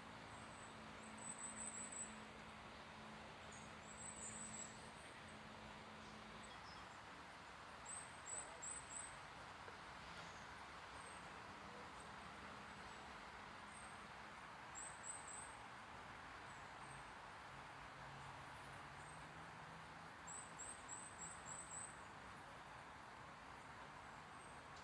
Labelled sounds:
Goldcrest (Regulus regulus)
- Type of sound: call